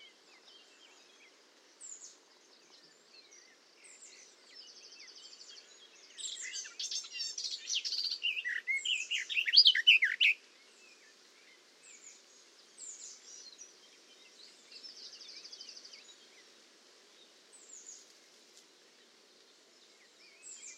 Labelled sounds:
Garden Warbler (Sylvia borin)
- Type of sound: song